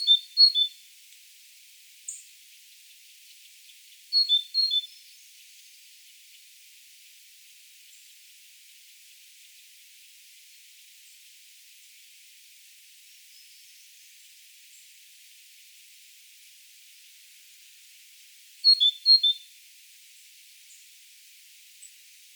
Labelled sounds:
Great Tit (Parus major)
- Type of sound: song